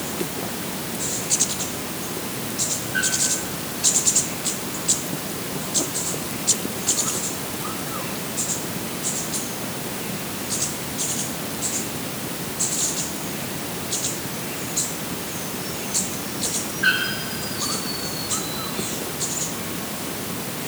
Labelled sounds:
Star-throated Antwren (Rhopias gularis)
- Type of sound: call, estalar de bico
- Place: Estrada da Graciosa, Paraná state, Brazil
- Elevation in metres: 850
- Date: 2021-08-10 07:00